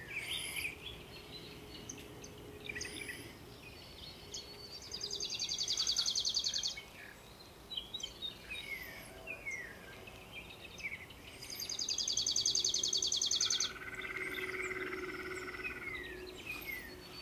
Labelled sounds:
Chipping Sparrow (Spizella passerina)
- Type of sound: song